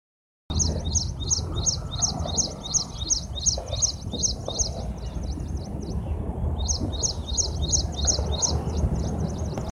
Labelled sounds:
Ashy Prinia (Prinia socialis)
- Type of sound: song
- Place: Chennai, Kanchipuram, Tamil Nadu, India
- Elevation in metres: 0
- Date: 2017-10-18 08:30
- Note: Was singing (or responding) to another song from a nearby bush